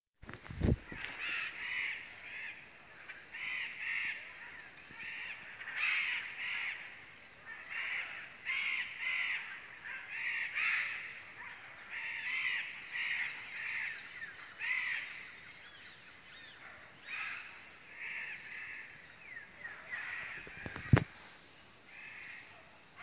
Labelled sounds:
Blue-headed Macaw (Primolius couloni)
- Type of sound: call, flight call
- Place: Collpa Colorado, Tambopata Research Center, Madre de Dios, Peru
- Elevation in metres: 212
- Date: 2018-02-23 06:30
- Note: File shortened slightly to remove the sound of colleague talking, but intervals between calls have not been altered. The birds were flying around the claylick, and eventually landed to eat clay. Sexes are unknown